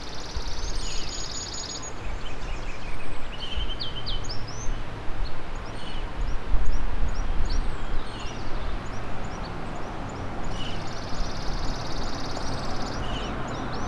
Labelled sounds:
Ruby-crowned Kinglet (Corthylio calendula)
- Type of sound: song